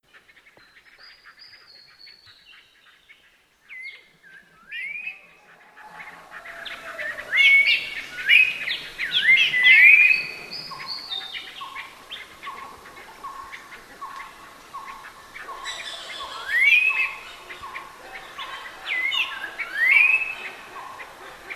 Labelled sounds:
Tanzanian Illadopsis (Illadopsis distans)
- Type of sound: call, song
- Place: Amani_East_Usambara_Tanzania, Tanzania
- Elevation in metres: 918
- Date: 2022-05-25 07:40
- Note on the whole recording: Same as XC731585. Seven birds! Interesting: after playback they moved away quickly and quietly!